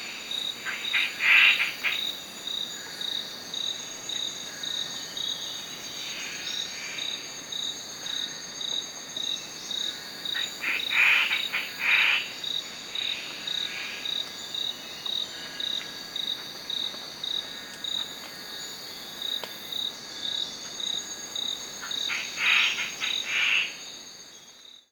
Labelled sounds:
Fluffy-backed Tit-Babbler (Macronus ptilosus)
- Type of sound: call